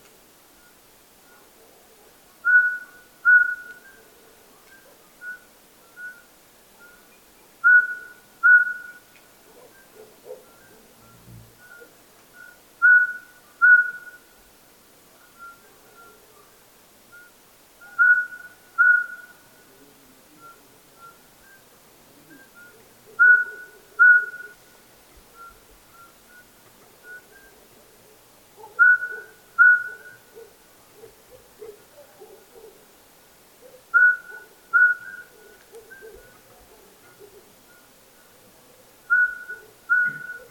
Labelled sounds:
Mountain Scops Owl (Otus spilocephalus)
- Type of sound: call
- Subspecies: huttoni
- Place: Karang, Sirmaur, Himachal Pradesh, India
- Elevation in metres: 1900
- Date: 2021-03-11 22:07
- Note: Mountain Scops-Owl (Otus spilocephalus) Heard atleast five individuals at night (22:07 hrs) calling from a slope behind road to Noradhar. The slope was forested with Chir Pine with scattered cultivation. The night was relatively quiet with low wind. The recording was not modified significantly and intervals between vocalizations were not shortened. Applied -3.0 db for amplification and slight filtration for ambient noise